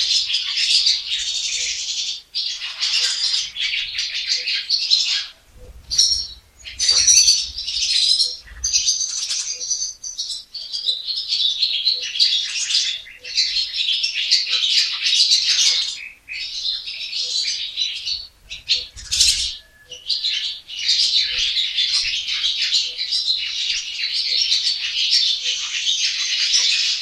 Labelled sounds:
Barn Swallow (Hirundo rustica)